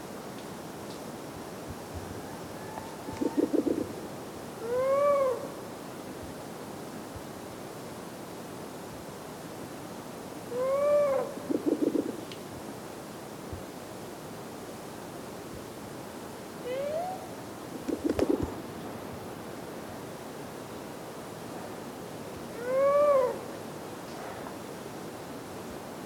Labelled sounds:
Tawny-browed Owl (Pulsatrix koeniswaldiana)